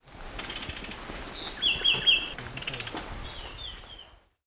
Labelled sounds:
White-breasted Wood Wren (Henicorhina leucosticta)
- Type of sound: song
- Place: Rio Grande forest reserve, Bolívar, Venezuela
- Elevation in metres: 160
- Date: 2012-02-14 00:00